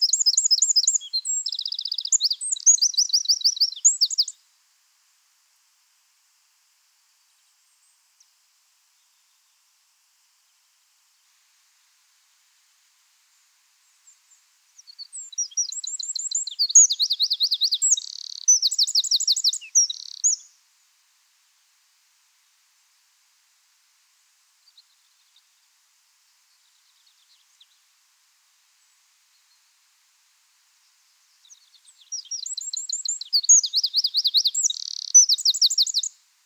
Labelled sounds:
Eurasian Wren (Troglodytes troglodytes)
- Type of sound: song